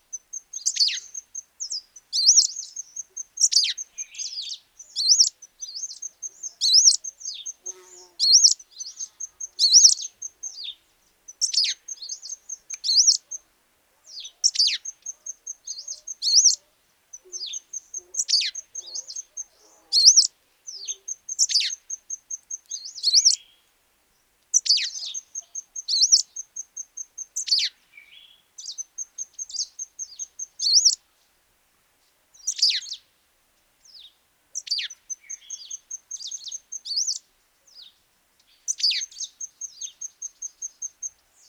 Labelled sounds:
Brown-rumped Seedeater (Crithagra tristriata)
- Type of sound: song